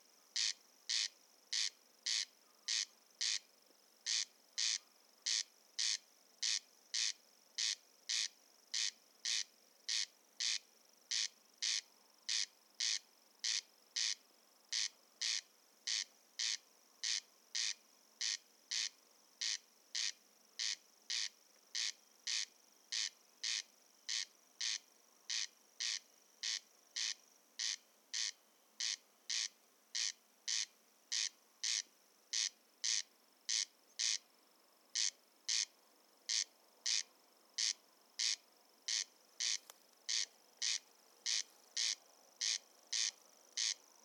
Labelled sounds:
Corn Crake (Crex crex)
- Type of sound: song
- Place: Lilla Homsjön, Borlänge, Dalarna, Sweden
- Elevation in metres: 110
- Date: 2014-07-17 02:37
- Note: Song from a bird in a field